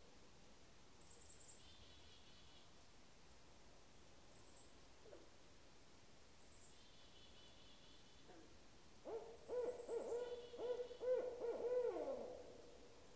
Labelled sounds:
Barred Owl (Strix varia)
- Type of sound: song